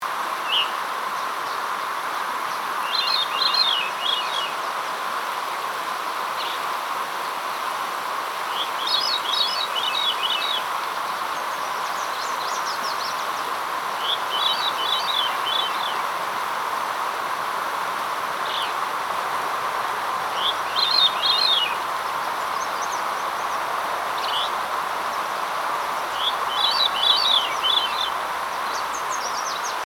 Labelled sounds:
Veery (Catharus fuscescens)
- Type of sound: call, song
- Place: Gunnison County, Colorado, United States
- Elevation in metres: 2500
- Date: 2020-07-19 08:00
- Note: About 5m away in riparian willow thicket